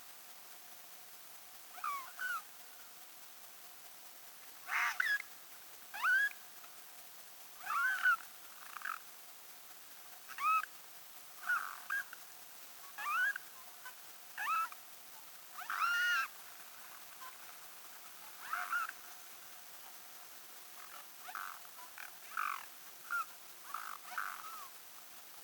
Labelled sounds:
Mute Swan (Cygnus olor)
- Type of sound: call
- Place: Tacumshin Lake (East End), County Wexford, Ireland
- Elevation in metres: 0
- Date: 2024-01-13 22:30
- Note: Several typical calls, nocturnal